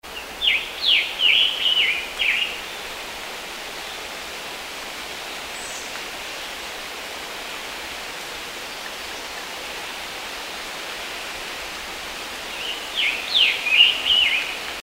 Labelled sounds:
Scarlet Tanager (Piranga olivacea)
- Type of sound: song
- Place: White Oak Sinks, Great Smoky Mountains National Park, Tennessee, United States
- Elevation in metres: 500
- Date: 2012-06-13